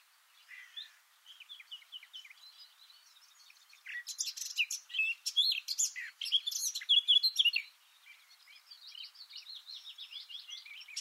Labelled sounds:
Eurasian Blackcap (Sylvia atricapilla)
- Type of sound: song